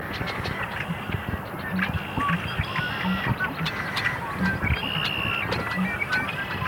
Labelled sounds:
American Bittern (Botaurus lentiginosus)